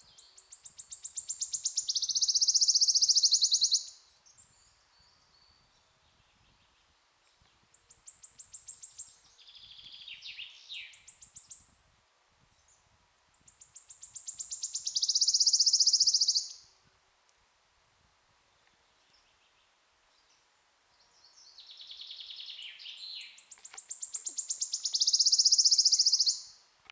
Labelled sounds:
Wood Warbler (Phylloscopus sibilatrix)
- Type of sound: song